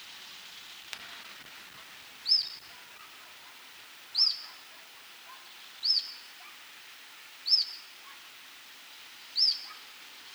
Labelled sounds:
Rough-legged Tyrannulet (Phyllomyias burmeisteri)
- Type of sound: call